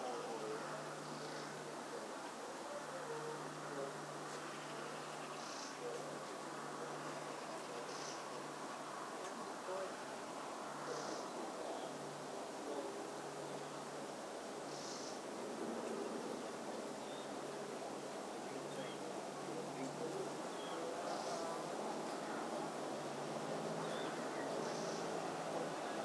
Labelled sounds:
Mistle Thrush (Turdus viscivorus)
- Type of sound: call, flight call
- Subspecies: viscivorus
- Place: Knott End-on-Sea, Fylde, Lancashire, England, United Kingdom
- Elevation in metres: 0
- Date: 2017-10-06 15:04